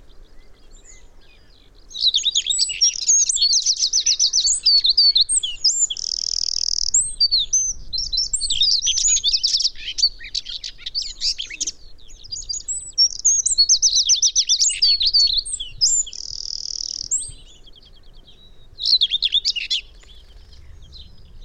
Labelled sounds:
Common Whitethroat (Curruca communis)